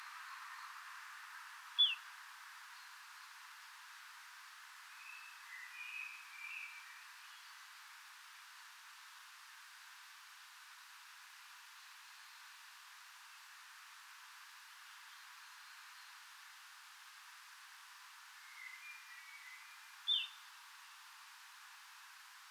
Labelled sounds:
Little Ringed Plover (Charadrius dubius)
- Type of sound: flight call, nocturnal flight call
- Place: Aljarafe (near Sanlúcar la Mayor), Sevilla, Andalucía, Spain
- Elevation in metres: 140
- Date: 2023-04-22 05:30
- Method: in the hand